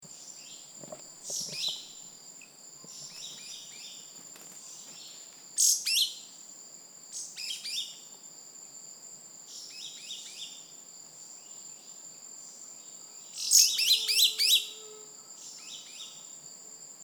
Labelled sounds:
Yellow-green Grosbeak (Caryothraustes canadensis)
- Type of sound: song
- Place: Estação Veracruz, Porto Seguro, BA, Brazil
- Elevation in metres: 70
- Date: 2013-05-15 06:30
- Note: FNJV 30077 - Casa da Floresta